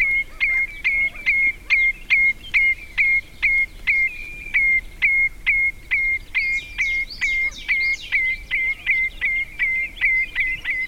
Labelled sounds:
Common Redshank (Tringa totanus)